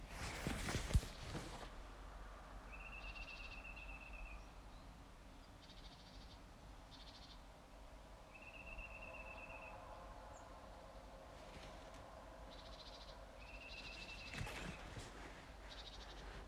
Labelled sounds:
Eurasian Nuthatch (Sitta europaea)
- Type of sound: song
- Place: Strängnäs Municipality, Södermanlands län, Sweden
- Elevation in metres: 30
- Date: 2021-03-14 06:45